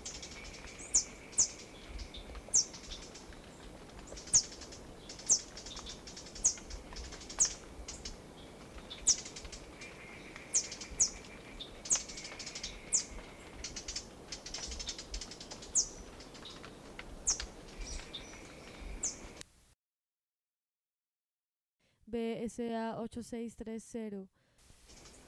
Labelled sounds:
Rusty-winged Barbtail (Premnornis guttuliger)